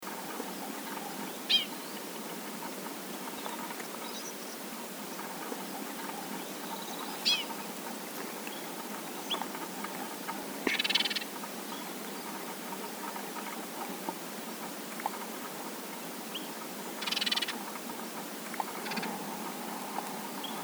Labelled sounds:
White-winged Snowfinch (Montifringilla nivalis)
- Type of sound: call
- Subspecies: groumgrzimaili
- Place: Gobi Gurvansaikhan National Park, Khankhongor, Umnugovi, Mongolia
- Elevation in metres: 2300
- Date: 2013-05-11 11:00
- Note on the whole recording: Two different call types - bird feeding on the ground in a car park. Very tame